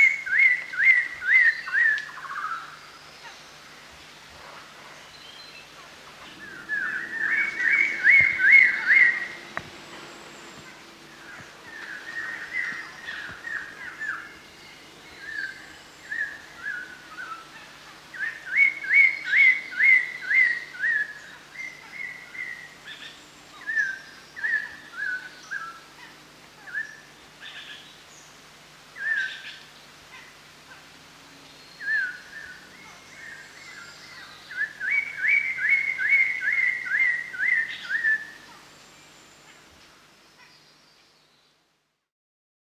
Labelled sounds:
Chestnut-hooded Laughingthrush (Pterorhinus treacheri)
- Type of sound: song